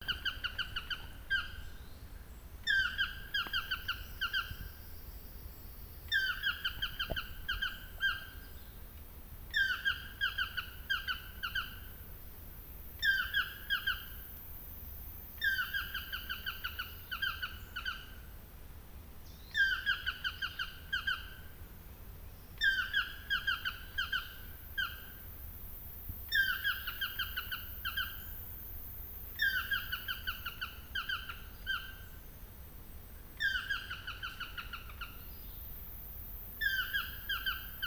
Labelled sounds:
Yellow-throated Toucan (Ramphastos ambiguus)
- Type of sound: song
- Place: Pipeline Road, Soberania National Park, Panama
- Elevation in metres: 70
- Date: 2017-03-09 09:15
- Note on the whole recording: A more-complex variation (0:26, 0:29, 0:33, 0:46, 0:53, 1:05) of the regular song of this species as this location. Typically, these toucans sing a simpler, 3-phrased song as this bird does from 1:17 onward